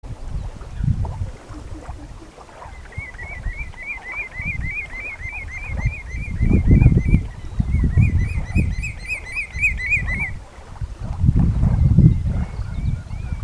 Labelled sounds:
Common Redshank (Tringa totanus)
- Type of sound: song
- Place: Priyutnenskiy rayon, Respublika Kalmykiya, Russian Federation
- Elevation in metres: 10
- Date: 2017-04-13 09:00